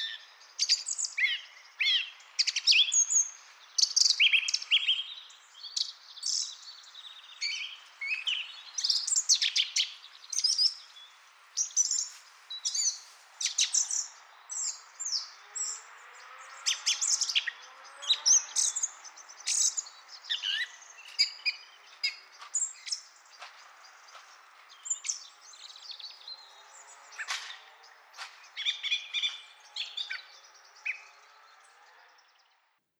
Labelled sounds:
Song Thrush (Turdus philomelos)
- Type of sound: song